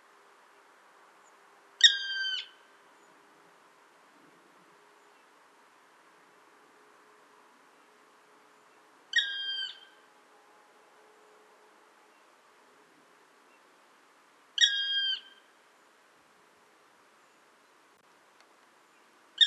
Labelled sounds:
Black Woodpecker (Dryocopus martius)
- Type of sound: song